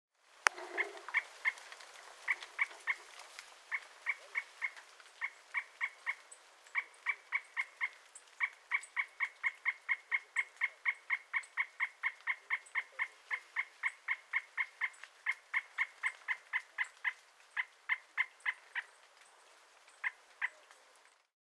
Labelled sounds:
Blackish Tapaculo (Scytalopus latrans)
- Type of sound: call
- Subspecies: subcinereus
- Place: Bosque Paja Blanca, Chota, Cajamarca, Peru
- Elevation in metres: 2900
- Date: 2008-08-09 11:26